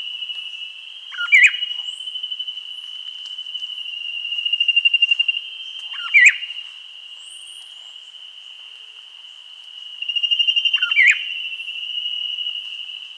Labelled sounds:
Grey-breasted Wood Wren (Henicorhina leucophrys)
- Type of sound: song